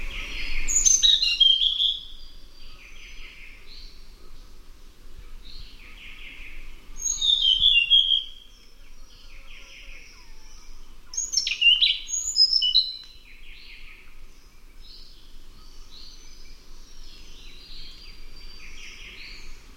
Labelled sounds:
Hainan Blue Flycatcher (Cyornis hainanus)
- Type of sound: song
- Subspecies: klossi
- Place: Bach Ma National Park, Vietnam
- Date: 2004-04-20 07:00